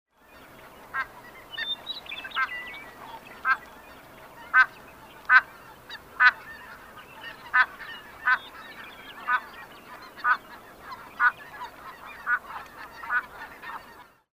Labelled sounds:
Ross's Goose (Anser rossii)
- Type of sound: flight call
- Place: Vendel Road, Salton Sea NWR, Brawley, Imperial County, California, United States
- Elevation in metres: -70
- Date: 2018-01-19 11:22
- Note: one in flight over geese flock on field